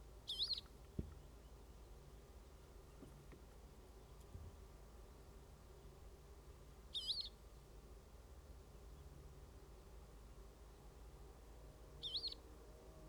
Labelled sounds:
Rock Sparrow (Petronia petronia)
- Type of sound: call